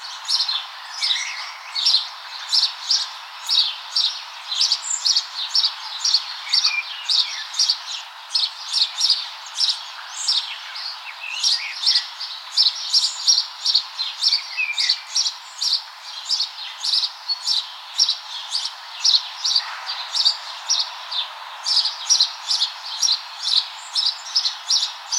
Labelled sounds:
House Sparrow (Passer domesticus)